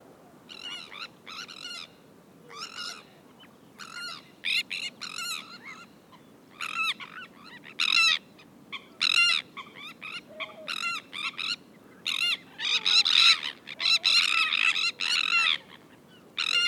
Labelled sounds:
Sandwich Tern (Thalasseus sandvicensis)
- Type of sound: call, copulation
- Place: East Chevington, Northumberland, England, United Kingdom
- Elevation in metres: 0
- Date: 2003-05-18 08:00